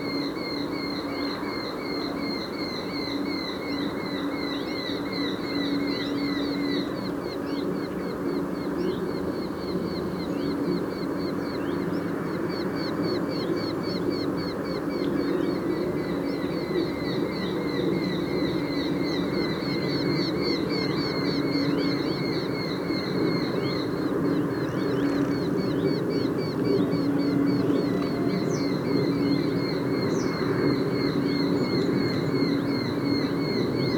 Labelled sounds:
Eurasian Hobby (Falco subbuteo)
- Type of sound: begging call